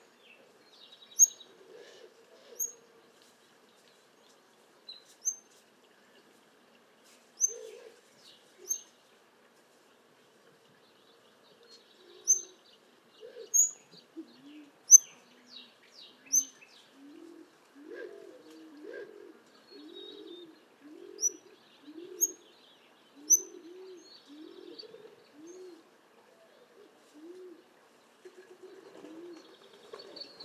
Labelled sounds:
Band-tailed Pigeon (Patagioenas fasciata)